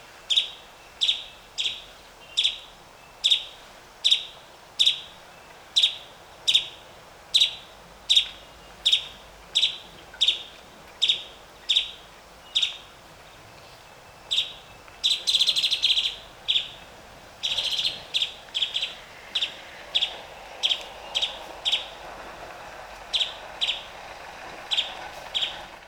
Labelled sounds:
Streaked Spiderhunter (Arachnothera magna)
- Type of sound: call